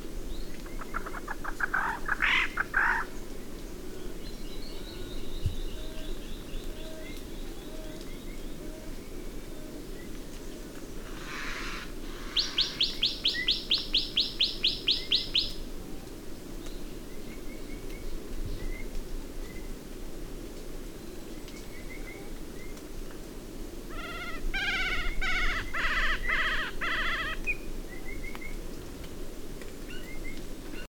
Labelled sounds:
Northern Mountain Cacique (Cacicus leucoramphus)